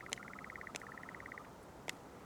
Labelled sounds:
European Nightjar (Caprimulgus europaeus)
- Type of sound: flight call, song, wing claps
- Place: Treekerpunt (near Leusden), Leusden, Utrecht, Netherlands
- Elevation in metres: 13
- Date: 2020-06-02 22:37
- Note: Recording contains no flight call, but wing claps only, made during flight. Another nightjar sings in the background. Olympus LS12 with 2 Primo EM172 mics. Recorded at a small heathland area with both pine and deciduous trees (e.g. birch, oak)